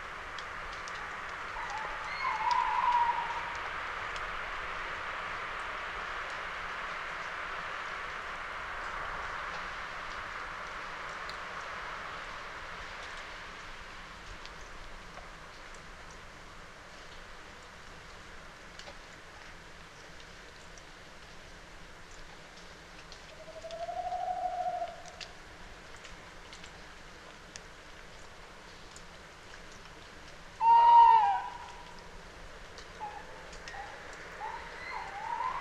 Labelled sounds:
Tawny Owl (Strix aluco)